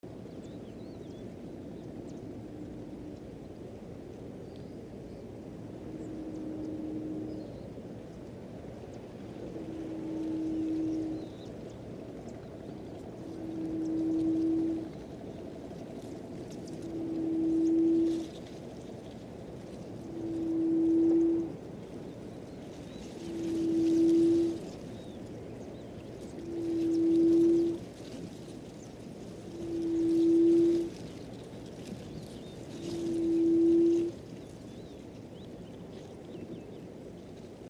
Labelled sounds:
Common Buttonquail (Turnix sylvaticus)
- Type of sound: song
- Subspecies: sylvaticus
- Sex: female
- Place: sidi moussa-oualidia, el jadida, marruecos, Morocco
- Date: 2017-06-22
- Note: Sesión 5 de canto de una hembra de torillo. El día 19 acudimos a una localidad donde cantaba una hembra muy activa que además se cambiaba mucho de sitio para cantar. El día 22 volvimos a repetir lugar por si había más de una hembra o era un solo ejemplar muy vocal. Nunca se puede confirmar totalmente pero parecía haber un solo territorio ocupado por hembra que en este caso fue grabada en un cañaveral, de ahí el ruido que se oye al agitar el viento las plantas. Seguramente, entonces, estas voces corresponden a la misma hembra del día 19 de junio. El torillo andaluz tiene una interesante inversión en los papeles sexuales poco frecuente en las aves, ya que la hembra, que es más colorida y casi un tercio mayor que el macho, canta y defiende el territorio mientras que él es quien incuba y cuida de los polluelos